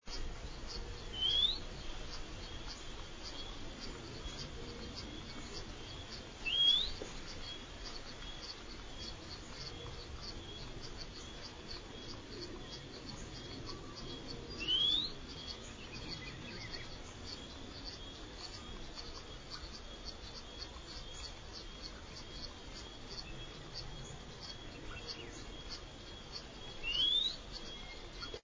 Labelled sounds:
Fuscous Flycatcher (Cnemotriccus fuscatus)
- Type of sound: call
- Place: Santa Cruz de la Sierra Botanical Garden (near Santa Cruz de la Sierra), Provincia de Andrés Ibáñez, Departamento de Santa Cruz, Bolivia
- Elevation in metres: 380
- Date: 1998-10-06 10:00
- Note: Calls from one flycatcher. Intervals between calls shortened